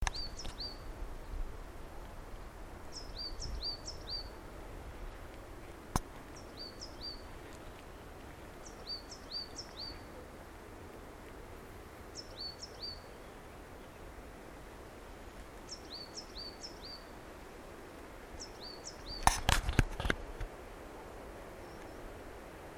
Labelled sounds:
Coal Tit (Periparus ater)
- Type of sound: call
- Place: São João das Lampas, Sintra, Lisboa, Portugal
- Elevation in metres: 100
- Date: 2018-07-21 09:30